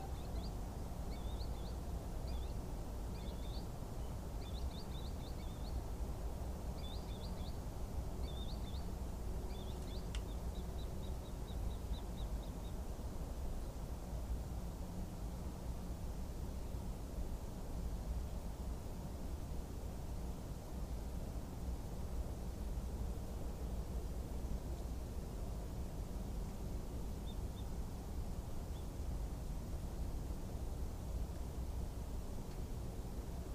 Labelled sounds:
Green Sandpiper (Tringa ochropus)
- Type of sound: nocturnal flight call